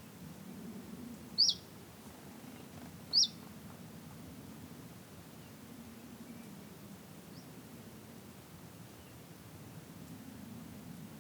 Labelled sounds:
Common Chiffchaff (Phylloscopus collybita)
- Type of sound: call